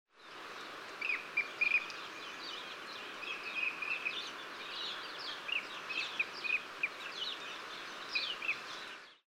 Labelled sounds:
Olive Bee-eater (Merops superciliosus)